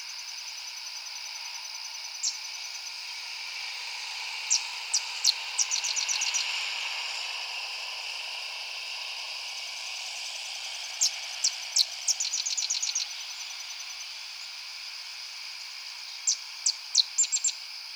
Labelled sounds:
Sedge Wren (Cistothorus stellaris)
- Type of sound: song